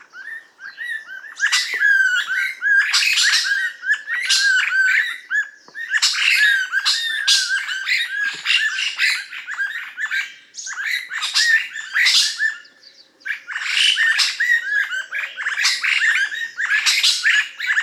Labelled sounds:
Greater Necklaced Laughingthrush (Pterorhinus pectoralis)
- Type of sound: call
- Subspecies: picticollis
- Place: Pak Sha O, Sai Kung District, New Territories, Hong Kong, China
- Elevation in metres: 70
- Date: 2020-01-18 09:30
- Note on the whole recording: Flock of 12 in evergreen broadleaf secondary woodland. Alarmed prior to my arrival. 8dB NR